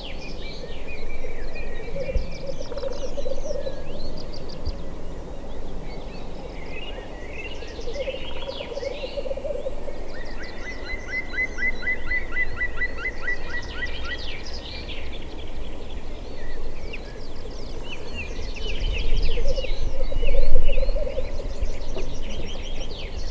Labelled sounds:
Black Grouse (Lyrurus tetrix)
- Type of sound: song